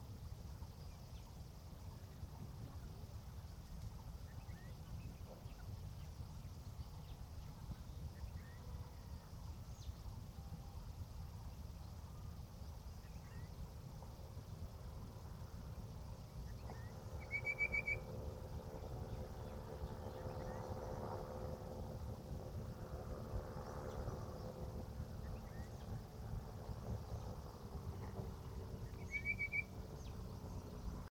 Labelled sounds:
Black-chinned Babbler (Cyanoderma pyrrhops)
- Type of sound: song